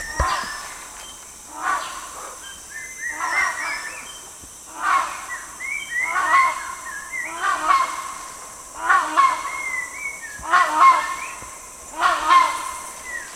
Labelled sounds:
Rhinoceros Hornbill (Buceros rhinoceros)
- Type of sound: call
- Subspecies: borneoensis
- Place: Sabah; Danum Valley Conservation Area, Malaysia
- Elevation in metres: 550
- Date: 2018-02-24 10:00